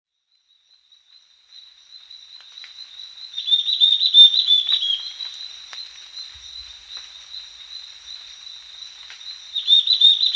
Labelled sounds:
Ferruginous-backed Antbird (Myrmoderus ferrugineus)
- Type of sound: song
- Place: Rio Grande, Sierra de Imataca, Bolivar, Venezuela
- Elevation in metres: 300
- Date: 2006-12-10 7:00